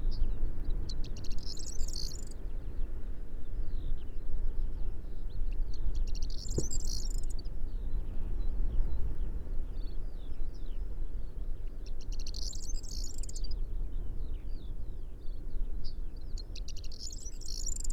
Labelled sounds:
Corn Bunting (Emberiza calandra)
- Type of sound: song